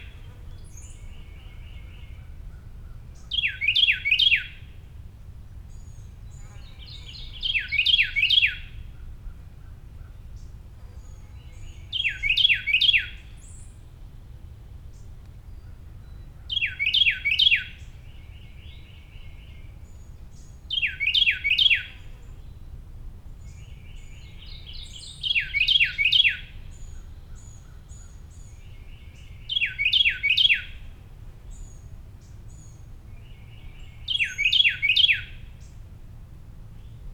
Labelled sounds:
Carolina Wren (Thryothorus ludovicianus)
- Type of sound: song